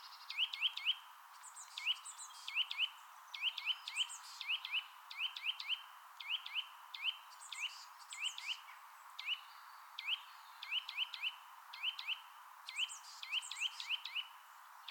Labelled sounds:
Eurasian Nuthatch (Sitta europaea)
- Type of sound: call